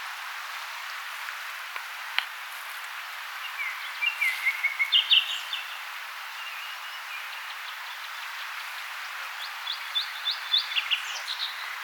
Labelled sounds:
Common Nightingale (Luscinia megarhynchos)
- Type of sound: song